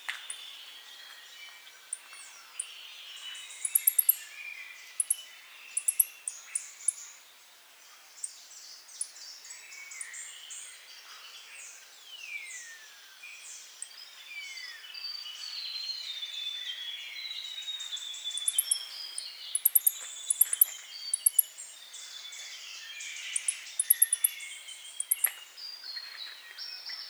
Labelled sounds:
Rifleman (Acanthisitta chloris)